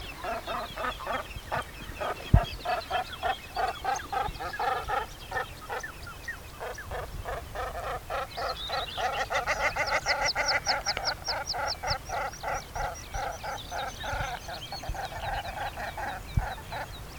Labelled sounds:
Common Shelduck (Tadorna tadorna)
- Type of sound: call
- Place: Falsterbo, Nabben, Sweden
- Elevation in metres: 2
- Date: 2010-05-20 04:38
- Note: Two-three individuals flyby. Call and the sound from the wing beat can be heard